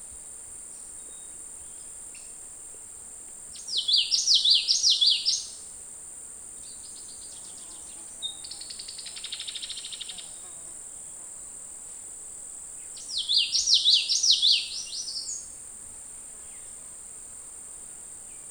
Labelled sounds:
Abert's Towhee (Melozone aberti)
- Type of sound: song